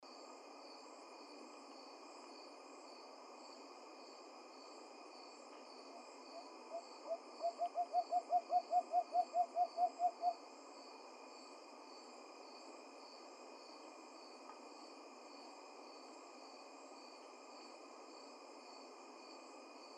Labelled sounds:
Tawny-bellied Screech Owl (Megascops watsonii)
- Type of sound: call, song
- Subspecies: usta
- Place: Carajás National Park - Parauapebas - Pará - Brasíl, Brazil
- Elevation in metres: 210
- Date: 2017-05-20 19:00